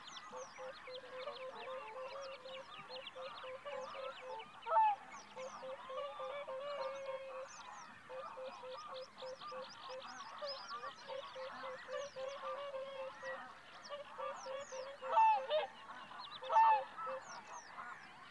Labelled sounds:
Whooper Swan (Cygnus cygnus)
- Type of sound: call
- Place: Asköviken, Västerås, Sweden
- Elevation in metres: 10
- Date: 2016-05-08 05:41
- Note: Calls from a small group of swans flying low over the wetland